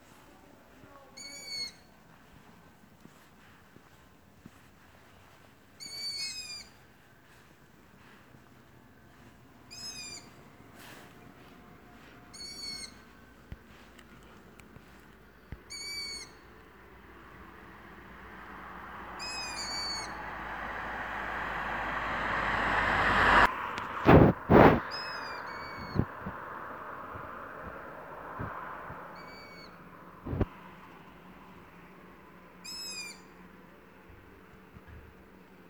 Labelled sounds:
Long-eared Owl (Asio otus)
- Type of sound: begging call